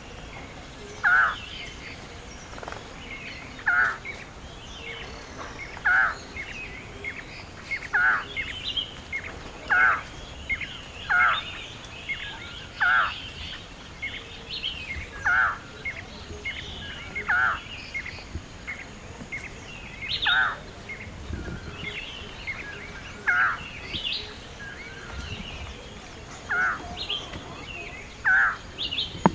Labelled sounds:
Black-backed Antshrike (Thamnophilus melanonotus)
- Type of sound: song